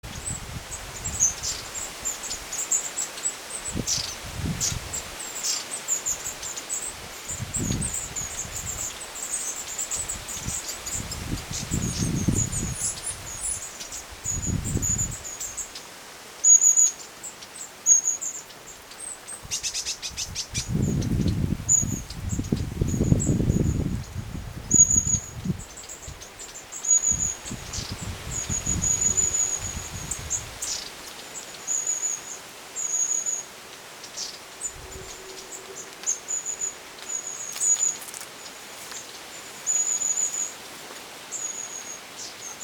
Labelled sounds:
Long-tailed Tit (Aegithalos caudatus)
- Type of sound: call
- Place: Kharabalinskiy rayon, Astrakhanskaya oblast', Russian Federation
- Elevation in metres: -20
- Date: 2016-10-15 08:00